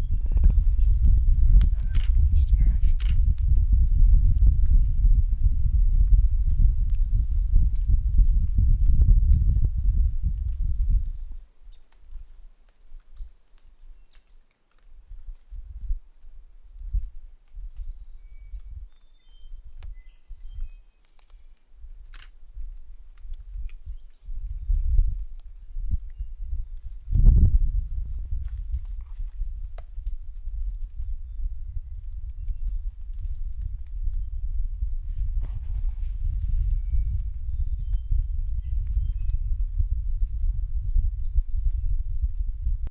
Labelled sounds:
Northern Tufted Flycatcher (Mitrephanes phaeocercus)
- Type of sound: call